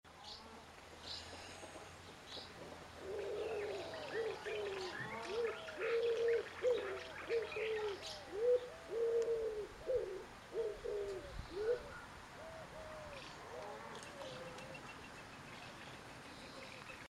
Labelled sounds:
Common Wood Pigeon (Columba palumbus)
- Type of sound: song
- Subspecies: palumbus
- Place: Toky, Pidvolochys'kyi district, Ternopil's'ka oblast, Ukraine
- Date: 2020-07-05 12:00